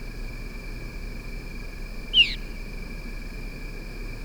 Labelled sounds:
Veery (Catharus fuscescens)
- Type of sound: nocturnal flight call
- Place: Township Of Cavan Monaghan (near Millbrook), Peterborough County, Ontario, Canada
- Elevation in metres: 260
- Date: 2022-08-14 22:00
- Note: 225 ms, 3.3 - 1.5 kHz, descending